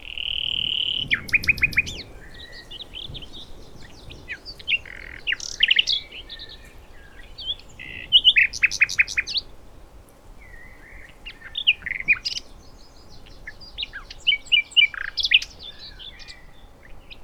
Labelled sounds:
Common Nightingale (Luscinia megarhynchos)
- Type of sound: song